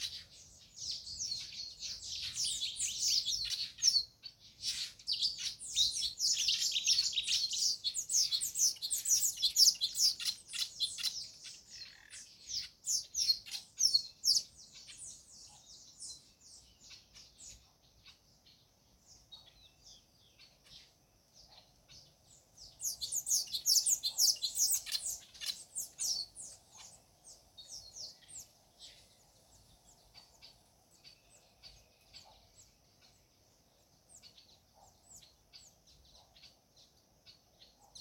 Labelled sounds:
Black-headed Weaver (Ploceus melanocephalus)
- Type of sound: song